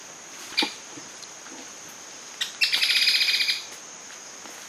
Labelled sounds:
Straight-billed Woodcreeper (Dendroplex picus)
- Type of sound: song
- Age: adult
- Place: Monte Alegre Rio Paranã-Comunidade Sucuri-Bocão, Brazil
- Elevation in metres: 340
- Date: 2023-04-11 8:19
- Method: in the hand